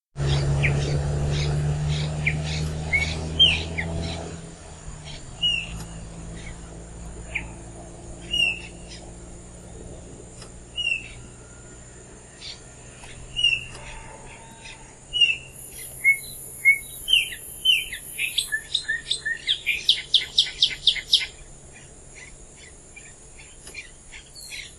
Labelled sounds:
Chopi Blackbird (Gnorimopsar chopi)
- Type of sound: song
- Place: San Pedro de Timote- Florida, Uruguay
- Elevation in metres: 170
- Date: 2017-02-25 16:30